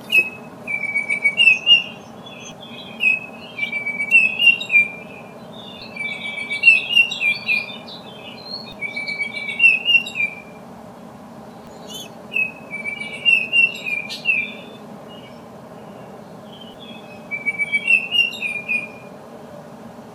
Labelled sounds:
Baltimore Oriole (Icterus galbula)
- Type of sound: call, song
- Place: Palmyra, Burlington County, New Jersey, United States
- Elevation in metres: 3
- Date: 2016-05-17 08:30
- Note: Recorded on Apple iPhone6. Applied noise reduction & amplification. Removed dead air between calls. Raw audio available upon request. Terry Davis adds these remarks: Baltimore Oriole call also at :14 Orchard Oriole with 1 song in background starting around 6, then a close OROR call also at end of :11